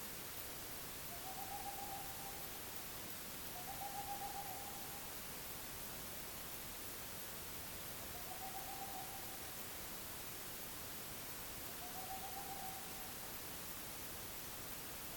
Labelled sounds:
Boreal Owl (Aegolius funereus)